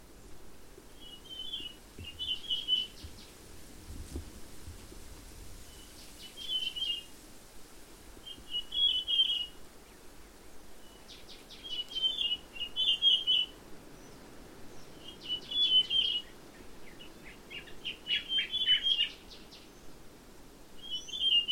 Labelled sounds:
Archer's Ground Robin (Cossypha archeri)
- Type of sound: song
- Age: adult
- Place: Bufumbira (near Bwanjebe), Wilaya ya Kisoro, Mkoa wa Magharibi, Uganda
- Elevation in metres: 2600
- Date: 2005-11-20 09:00
- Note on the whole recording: No modification. On the way to the gorge on Mt. Sabinyo